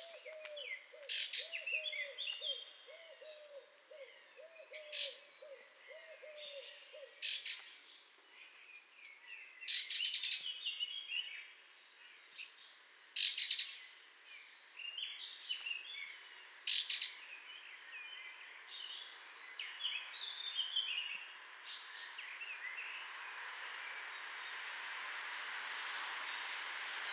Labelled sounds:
Common Firecrest (Regulus ignicapilla)
- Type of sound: song